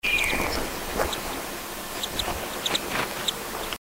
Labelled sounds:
Red Crossbill (Loxia curvirostra)
- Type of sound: call
- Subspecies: himalayensis
- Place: Yotong La, Bhutan
- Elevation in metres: 3400
- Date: 2012-11-04 13:00
- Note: A large group seen here including male and females. Just below the pass in fir and pine habitat next to the road